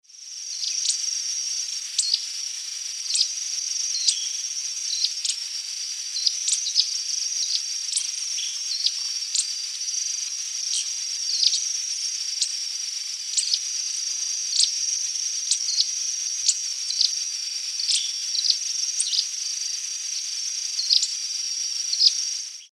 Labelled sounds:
Pale-breasted Spinetail (Synallaxis albescens)
- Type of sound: song
- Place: Mbaracayu, Aguara nu, Canindeyu, Paraguay
- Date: 1999-12-11